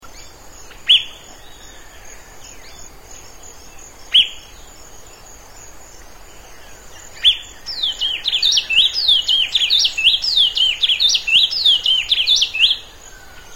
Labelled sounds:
Fawn-breasted Wren (Cantorchilus guarayanus)
- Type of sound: alarm call, song, alarm calls. song
- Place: Bolivia Ibasiriri, Izozog, Santa Cruz, Bolivia
- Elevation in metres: 400
- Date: 1995-02-20 7:00